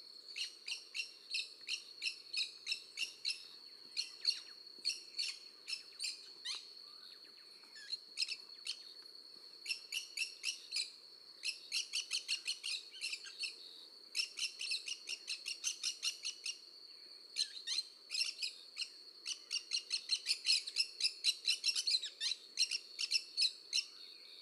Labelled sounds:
Green-cheeked Parakeet (Pyrrhura molinae)